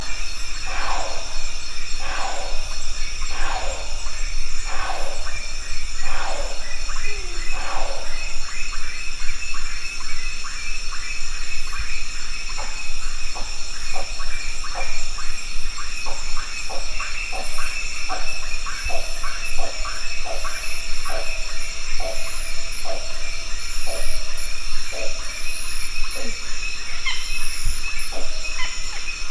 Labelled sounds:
Buff-headed Coucal (Centropus milo)
- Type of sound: call
- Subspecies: milo
- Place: Road below Imbu Rano Lodge, Kolombangara, New Georgia Group, Western Province, Solomon Islands
- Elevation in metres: 260
- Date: 2012-07-13 16:00